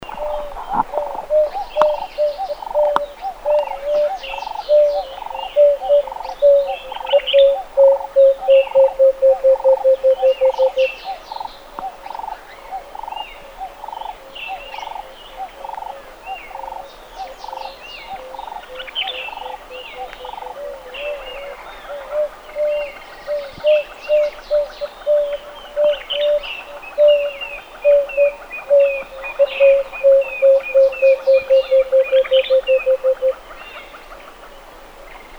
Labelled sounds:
Emerald-spotted Wood Dove (Turtur chalcospilos)
- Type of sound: song
- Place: Dubuluk, Ethiopia
- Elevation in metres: 1500
- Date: 2011-11-11 07:20